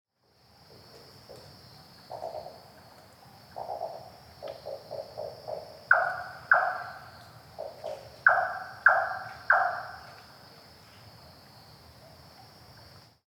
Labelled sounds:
Large-tailed Nightjar (Caprimulgus macrurus)
- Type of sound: song
- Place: Bardiya National Park, Bardiya, Lumbini Province, Nepal
- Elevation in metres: 170
- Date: 2023-02-27 03:30